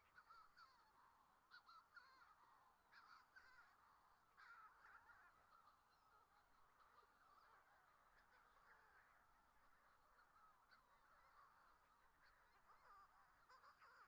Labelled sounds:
Manx Shearwater (Puffinus puffinus)